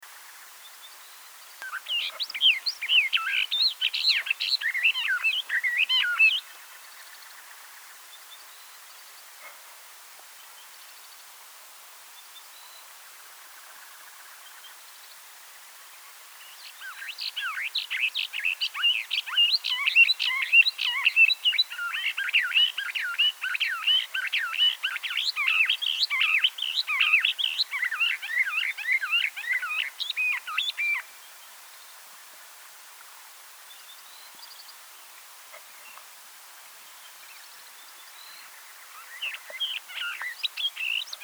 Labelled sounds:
Bendire's Thrasher (Toxostoma bendirei)
- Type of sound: song
- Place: Mojave National Preserve--Cedar Canyon, San Bernardino County, California, United States
- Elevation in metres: 1600
- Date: 2015-05-12 05:36